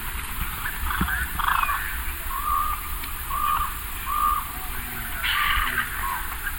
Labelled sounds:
Great Egret (Ardea alba)
- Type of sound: alarm call, call
- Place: Tmat Boey, Preah Vihear Province, Cambodia
- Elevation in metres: 70
- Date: 2015-02-08 08:00